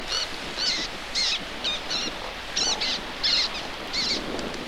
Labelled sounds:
Yellow-billed Tern (Sternula superciliaris)
- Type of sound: call
- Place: Laguna Unare, Anzoategui, Venezuela
- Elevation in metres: 0
- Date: 2002-08-04 09:00
- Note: ID certainty 100%. (Archiv. tape 159 side A track 43 seq. C)